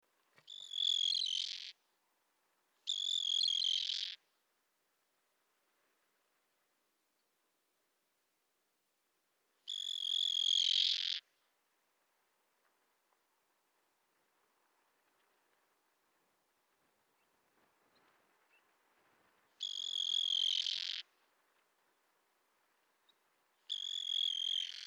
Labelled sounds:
Common Tern (Sterna hirundo)
- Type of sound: call
- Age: adult
- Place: Hengsha Island, Shanghai, Chongming, China
- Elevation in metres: 0
- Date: 2019-08-01 13:35